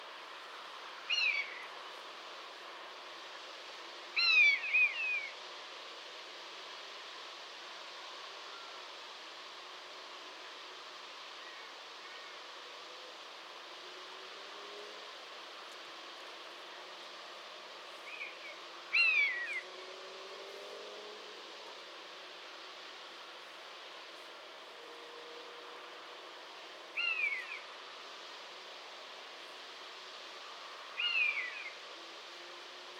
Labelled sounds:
Common Buzzard (Buteo buteo)
- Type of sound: call
- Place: Tournai, Hainaut, Wallonie, Belgium
- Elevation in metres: 60
- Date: 2021-06-10 05:46